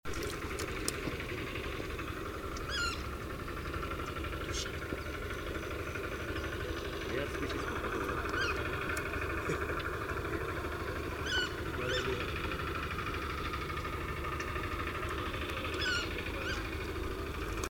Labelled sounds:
Water Rail (Rallus aquaticus)
- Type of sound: alarm call
- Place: am India saldi pond state highway 110 amreli gujarat india
- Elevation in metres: 0
- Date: 2012-01-03 8:00